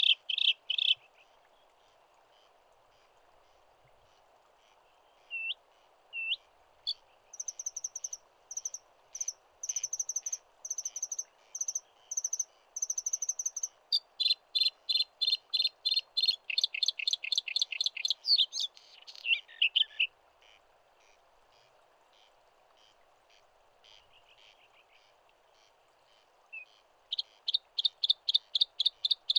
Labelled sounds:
Bluethroat (Luscinia svecica)
- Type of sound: song